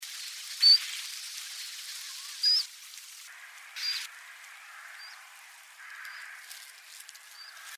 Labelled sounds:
Common Chiffchaff (Phylloscopus collybita)
- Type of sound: call
- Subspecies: tristis
- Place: Kizil Agash NP, Azerbaijan
- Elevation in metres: -30
- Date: 2022-03-01 09:30